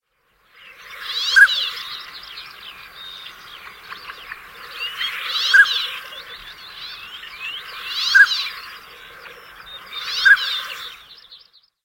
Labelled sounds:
Northern Pintail (Anas acuta)
- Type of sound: song
- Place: Petäjävesi, Piesalankylä, Central Finland, Finland
- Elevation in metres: 120
- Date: 2009-05-01 07:00